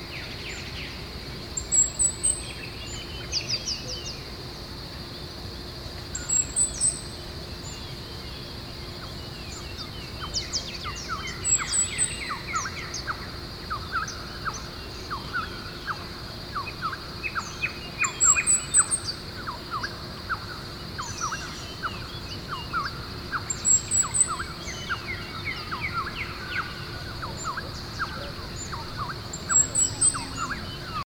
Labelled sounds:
Blood-breasted Flowerpecker (Dicaeum sanguinolentum)
- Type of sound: song